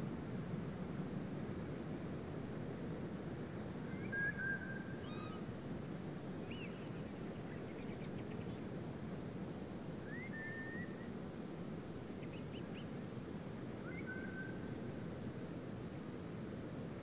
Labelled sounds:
Redwing (Turdus iliacus)
- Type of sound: nocturnal flight call